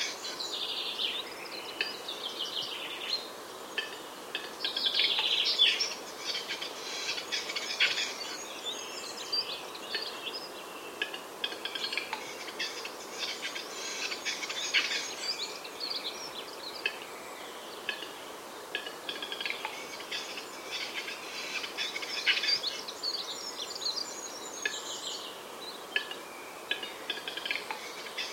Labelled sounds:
Western Capercaillie (Tetrao urogallus)
- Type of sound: song